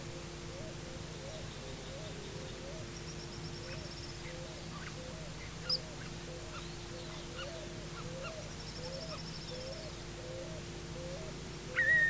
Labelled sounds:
Chaco Puffbird (Nystalus striatipectus)